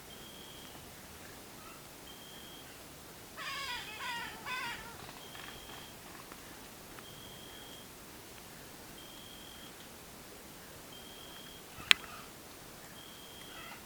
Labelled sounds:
White-capped Parrot (Pionus seniloides)
- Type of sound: song